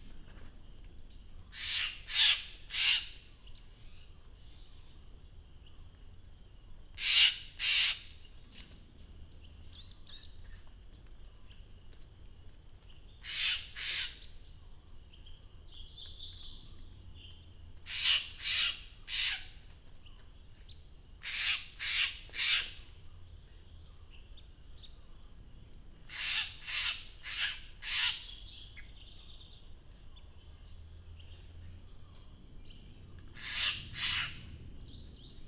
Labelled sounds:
Steller's Jay (Cyanocitta stelleri)
- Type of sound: call